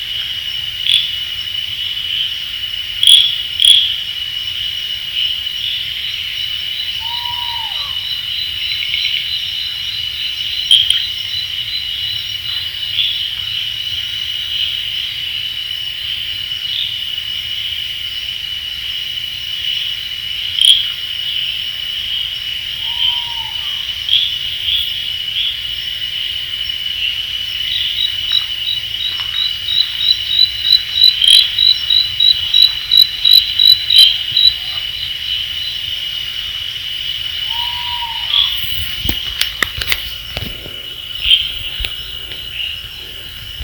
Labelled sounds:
Spot-bellied Eagle-Owl (Bubo nipalensis)